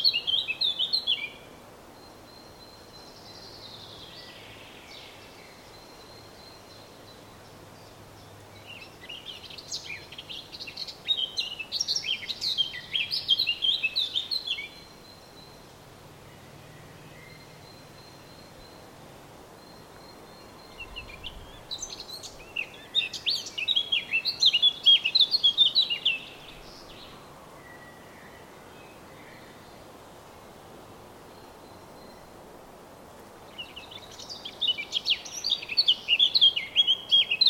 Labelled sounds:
Eurasian Blackcap (Sylvia atricapilla)